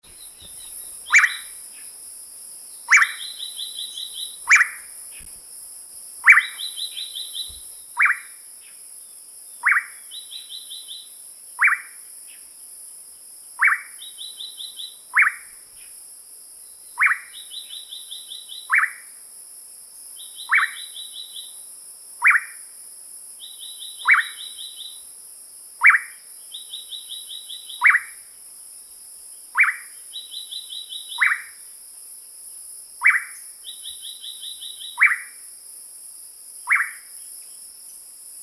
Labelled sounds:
Yellow-breasted Boubou (Laniarius atroflavus)
- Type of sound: duet, song
- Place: Lake Awing, Bamenda Highlands, Cameroon
- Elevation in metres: 1300
- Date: 2012-04-06
- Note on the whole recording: You can hear the female farther back in the forest giving an occasional 'chrrt' call after the male sings the opening note